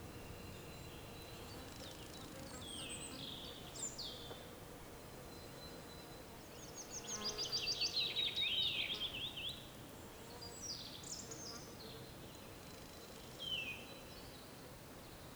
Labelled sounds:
Willow Warbler (Phylloscopus trochilus)
- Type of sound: song